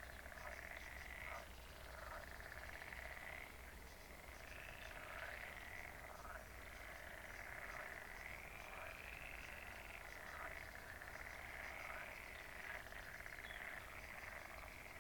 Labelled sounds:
Baillon's Crake (Zapornia pusilla)
- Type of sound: song